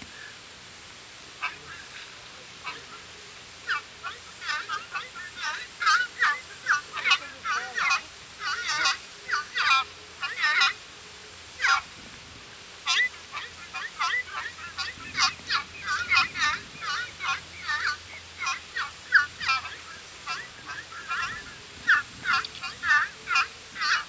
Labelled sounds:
Horned Screamer (Anhima cornuta)
- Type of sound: calls